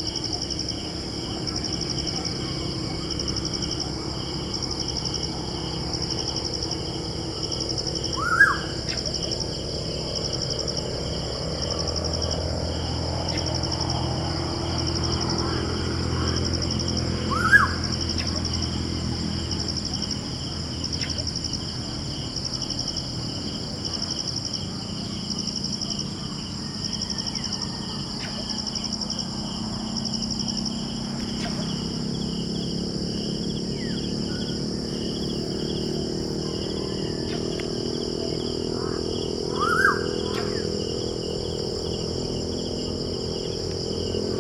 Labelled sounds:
Asian Koel (Eudynamys scolopaceus)